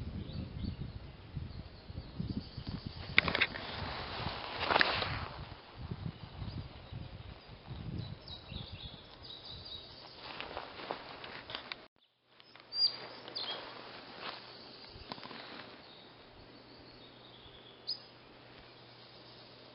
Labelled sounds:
Collared Flycatcher (Ficedula albicollis)
- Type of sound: song